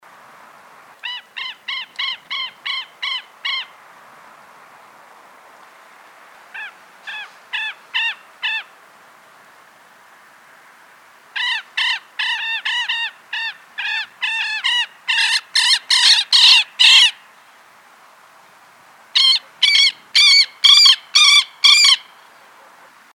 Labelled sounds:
Southern Lapwing (Vanellus chilensis)
- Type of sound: flight call
- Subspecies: fretensis
- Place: Puerto Montt city, Llanquihue, Los Lagos, Chile
- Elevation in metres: 2
- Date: 2020-02-24 21:00
- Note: DCB 797-9